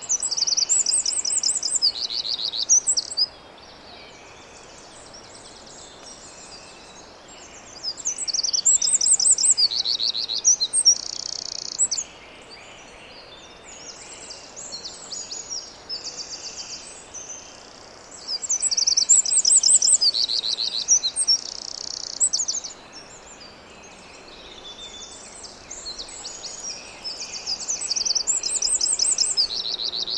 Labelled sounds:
Eurasian Wren (Troglodytes troglodytes)
- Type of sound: song